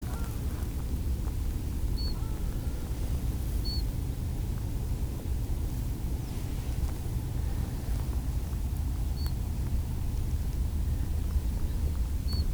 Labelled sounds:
Common Chiffchaff (Phylloscopus collybita)
- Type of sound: call
- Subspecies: tristis
- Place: Zhalagash District, Kyzylorda Province, Kazakhstan
- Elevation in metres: 100
- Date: 2014-05-01 05:00